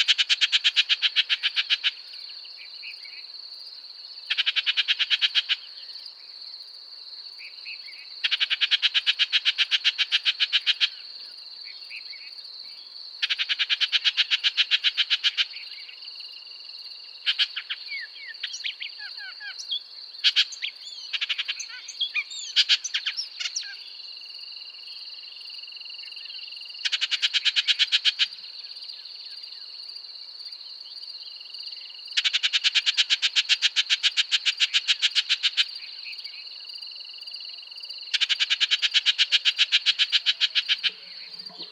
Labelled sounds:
Bullock's Oriole (Icterus bullockii)
- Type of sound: song